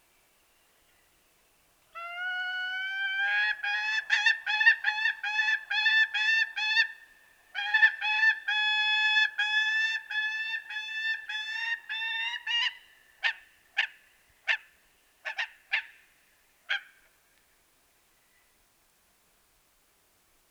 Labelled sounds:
Gyrfalcon (Falco rusticolus)
- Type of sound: call